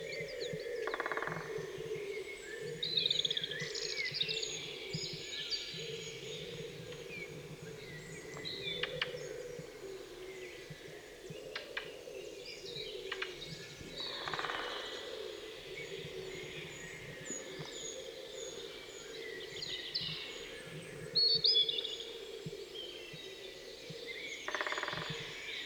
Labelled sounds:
Great Spotted Woodpecker (Dendrocopos major)
- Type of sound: drumming
- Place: Bellefontaine, Jura, Bourgogne-Franche-Comté, France
- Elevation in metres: 1300
- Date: 2021-04-19 06:30